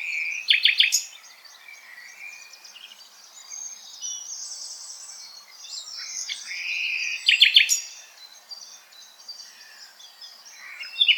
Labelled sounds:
Common Nightingale (Luscinia megarhynchos)
- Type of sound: song